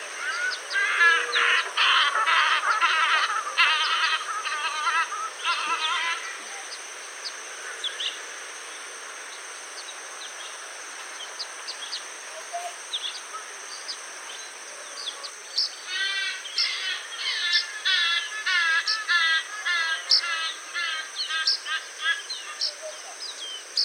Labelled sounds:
Trumpeter Hornbill (Bycanistes bucinator)